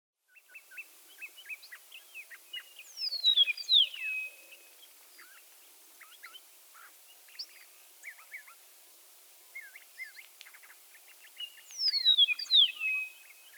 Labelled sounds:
Eastern Meadowlark (Sturnella magna)
- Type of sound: song
- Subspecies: lilianae
- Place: Hwy 166, Fort Davis, Texas, United States
- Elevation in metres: 1600
- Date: 2012-04-05 09:11
- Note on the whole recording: bill snapping is Greater Roadrunner